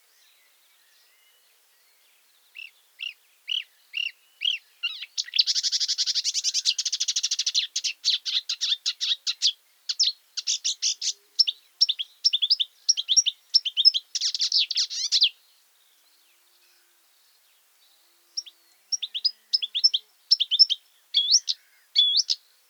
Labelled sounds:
Marsh Warbler (Acrocephalus palustris)
- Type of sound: song